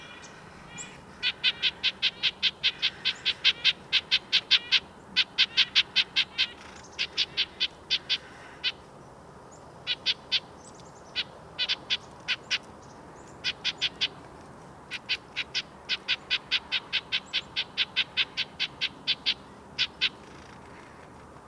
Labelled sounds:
Red-breasted Nuthatch (Sitta canadensis)
- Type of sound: call
- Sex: male
- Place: Temple, Hillsborough County, New Hampshire, United States
- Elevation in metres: 600
- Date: 2021-11-06 10:00